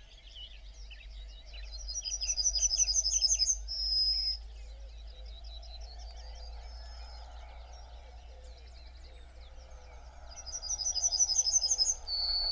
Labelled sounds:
Yellowhammer (Emberiza citrinella)